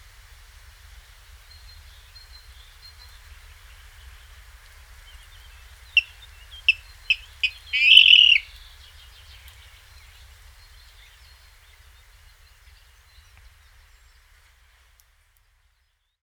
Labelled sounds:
Water Rail (Rallus aquaticus)
- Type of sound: call